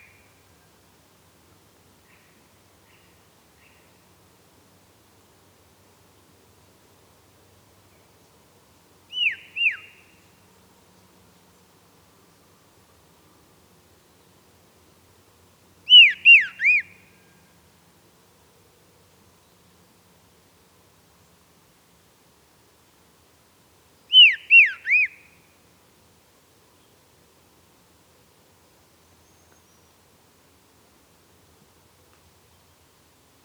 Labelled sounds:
Dusky Robin (Melanodryas vittata)
- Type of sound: song